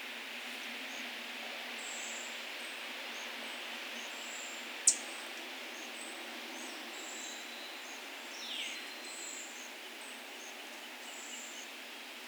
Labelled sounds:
Northern Parula (Setophaga americana)
- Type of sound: call